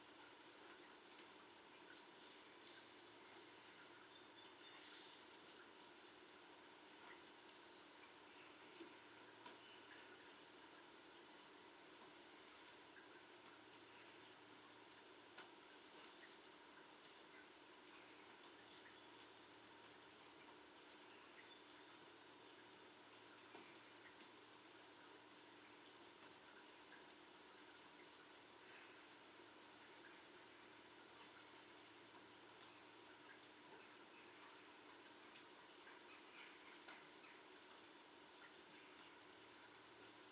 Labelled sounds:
Goldcrest (Regulus regulus)
- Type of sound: call